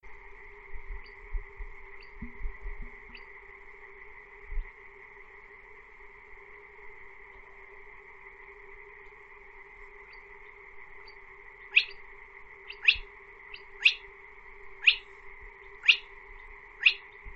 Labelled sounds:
Spotted Crake (Porzana porzana)
- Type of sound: song
- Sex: male
- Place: Poręby, Gmina Twardogóra (near Łazisko), oleśnicki, Lower Silesian Voivodeship, Poland
- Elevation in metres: 120
- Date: 2018-04-14 20:30
- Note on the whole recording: Conversation of 4 males with choir of fire-bellied toads and tree frogs. Noise reduction